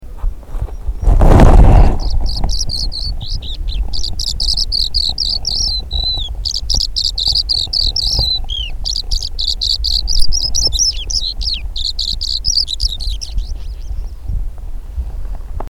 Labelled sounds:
Archer's Lark (Heteromirafra archeri)
- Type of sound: song
- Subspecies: sidamoensis
- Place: Liben Plain, Negele, Ethiopia
- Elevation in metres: 1600
- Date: 2012-11-20 07:30